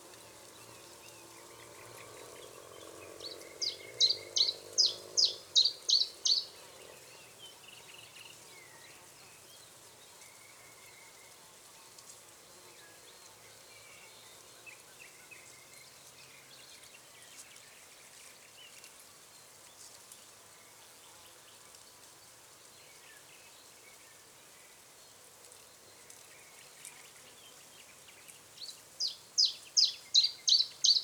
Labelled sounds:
Common Chiffchaff (Phylloscopus collybita)
- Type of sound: song